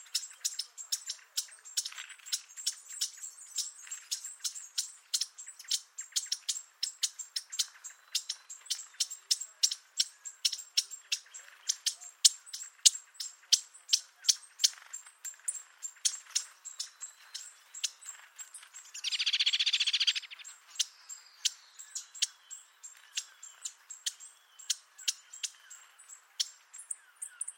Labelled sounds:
Black-fronted Brushfinch (Atlapetes nigrifrons)
- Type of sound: call
- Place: Cesar, Manaure, Serranía del Perijá, arriba de El Cinco, Colombia
- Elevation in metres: 2750
- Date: 2016-12-14 10:30